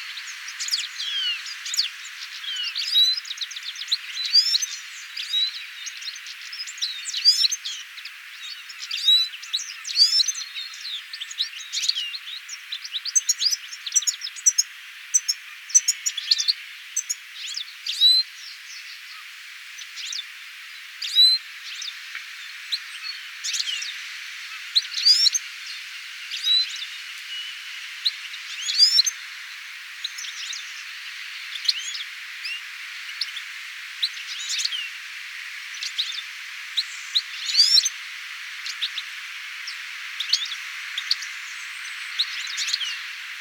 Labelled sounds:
European Goldfinch (Carduelis carduelis)
- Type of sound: song